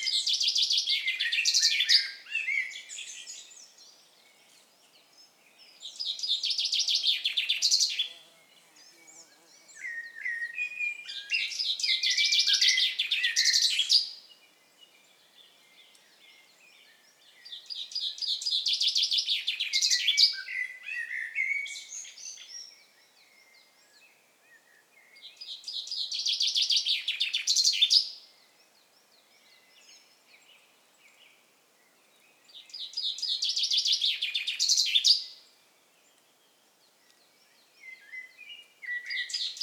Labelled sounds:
Common Chaffinch (Fringilla coelebs)